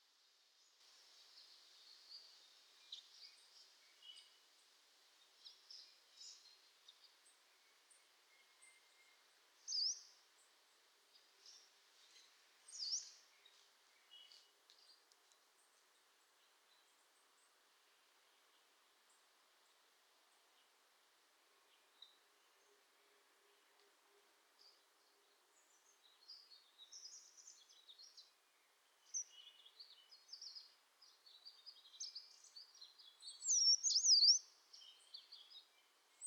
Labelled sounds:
Yellow-browed Warbler (Phylloscopus inornatus)